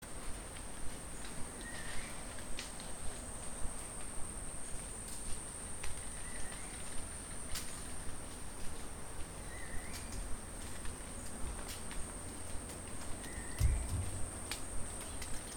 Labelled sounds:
Clay-colored Thrush (Turdus grayi)
- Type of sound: call
- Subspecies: casius
- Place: Provincia de Guanacaste, Costa Rica
- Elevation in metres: 10
- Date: 2017-01-19 17:00